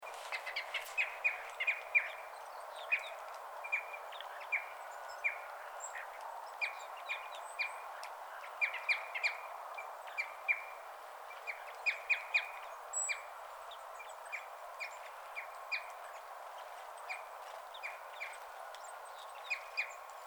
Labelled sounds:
Red Crossbill (Loxia curvirostra)
- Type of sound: call, flight call, excitement calls
- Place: Gmina Lipowiec Kościelny, Mława County, Masovian Voivodeship, Poland
- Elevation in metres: 160
- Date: 2014-01-02 11:30